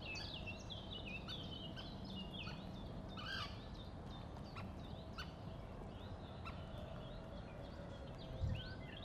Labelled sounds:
Common Tern (Sterna hirundo)
- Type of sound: flight call
- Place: Rozvadiv, Mykolaivs'kyi district, L'vivs'ka oblast, Ukraine
- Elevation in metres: 240
- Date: 2021-05-23 10:00